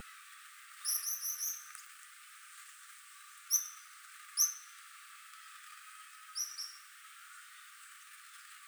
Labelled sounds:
Tropical Kingbird (Tyrannus melancholicus)
- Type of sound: song
- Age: adult
- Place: Santa Ana (near Coro), Miranda, Falcón, Venezuela
- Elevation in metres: 20
- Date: 2024-01-18 09:00